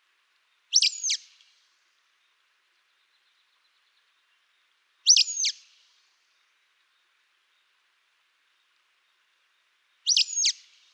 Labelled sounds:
Sulphur-bellied Flycatcher (Myiodynastes luteiventris)